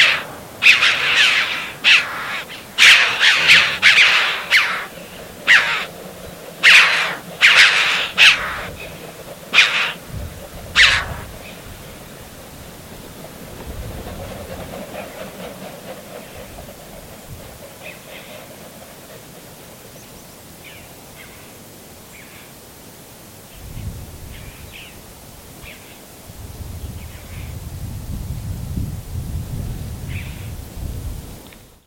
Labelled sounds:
Red-billed Chough (Pyrrhocorax pyrrhocorax)